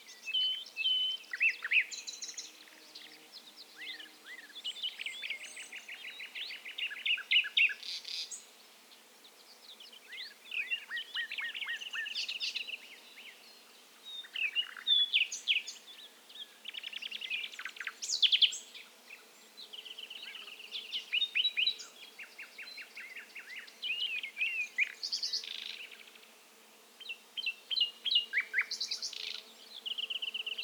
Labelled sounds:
Common Nightingale (Luscinia megarhynchos)
- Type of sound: song